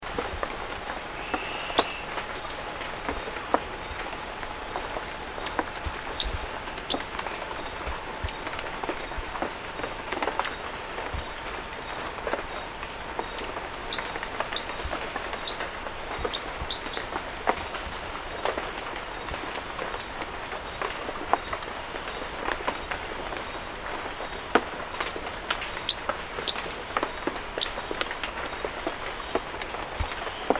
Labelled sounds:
Plain-throated Antwren (Isleria hauxwelli)
- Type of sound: call
- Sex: male
- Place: Novo Repartimento, Pará, Brazil
- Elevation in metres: 90
- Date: 2015-01-17 07:00